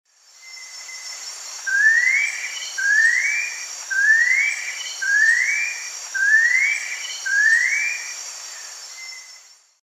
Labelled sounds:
Orange-backed Troupial (Icterus croconotus)
- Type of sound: song
- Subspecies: croconotus
- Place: Orellana: Laguna Añangu ('Napo Wildlife Center'), s-bank Río Napo, Ecuador
- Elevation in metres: 235